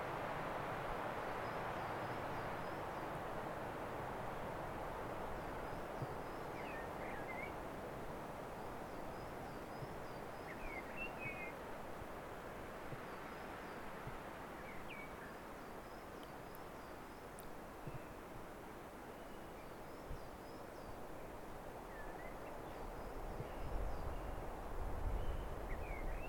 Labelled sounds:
Common Blackbird (Turdus merula)